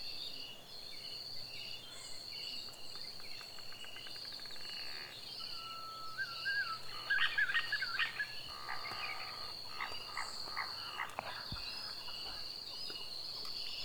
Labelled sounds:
African Green Pigeon (Treron calvus)
- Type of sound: call
- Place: Maruleng, Mopani, Limpopo, South Africa
- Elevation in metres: 360
- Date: 2017-11-24 06:30